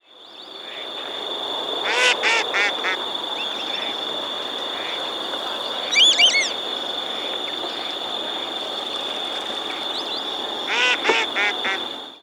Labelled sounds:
Yellow-billed Duck (Anas undulata)
- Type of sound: call
- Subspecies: undulata
- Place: Nyarutarama Lake, Kigali City, Rwanda
- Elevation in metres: 1400
- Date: 2023-07-23 07:30